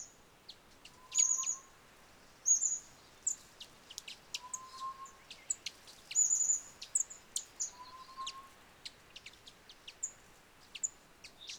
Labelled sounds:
White-throated Bushtit (Aegithalos niveogularis)
- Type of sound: call